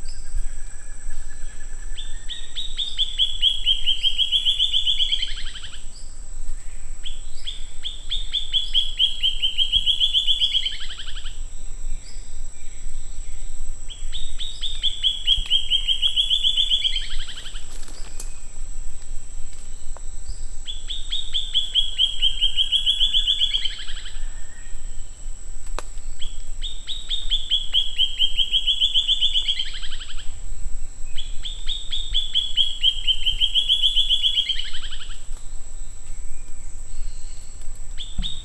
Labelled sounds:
Scaly-throated Leaftosser (Sclerurus guatemalensis)
- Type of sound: song